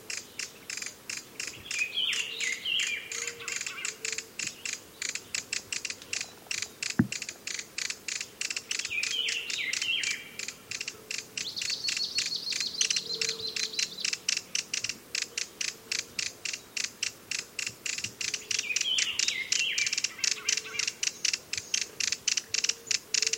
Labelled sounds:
Amazilia Hummingbird (Amazilis amazilia)
- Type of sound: call
- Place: Quebrada Frejolillo - Piura, Peru
- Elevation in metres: 500
- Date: 2015-07-05 08:30